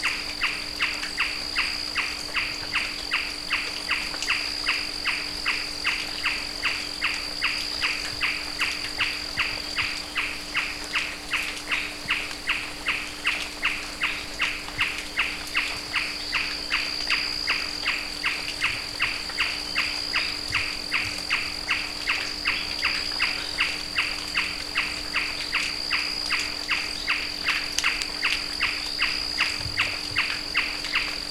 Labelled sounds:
Long-tailed Tapaculo (Scytalopus micropterus)
- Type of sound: song